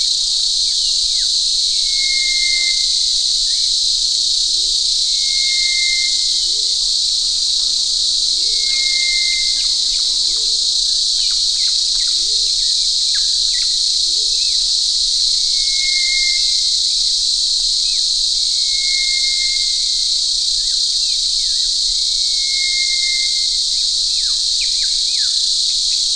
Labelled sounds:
Hook-billed Vanga (Vanga curvirostris)
- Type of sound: song